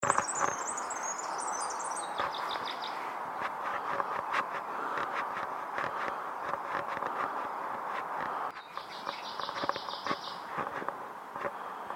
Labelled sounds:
Southern Double-collared Sunbird (Cinnyris chalybeus)
- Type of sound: song
- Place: Magoebaskloof Hotel, Tzaneen, Limpopo, South Africa
- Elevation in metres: 1400
- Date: 2017-10-20 17:30